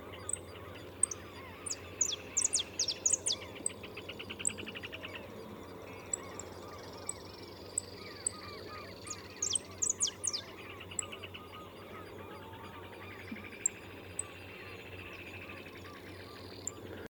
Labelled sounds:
Saffron Finch (Sicalis flaveola)